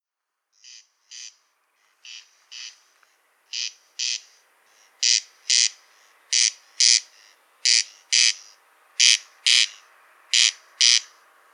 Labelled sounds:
Corn Crake (Crex crex)
- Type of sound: song
- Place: Bemmel, Lingewaard, Gelderland, Netherlands
- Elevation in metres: 10
- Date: 2018-05-24 23:09